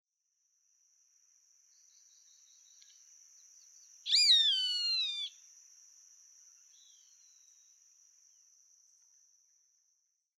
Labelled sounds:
Roadside Hawk (Rupornis magnirostris)
- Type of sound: call
- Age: adult
- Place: Santa Fe, Tapachula, Chiapas, Mexico
- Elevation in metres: 10
- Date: 2013-08-03 14:30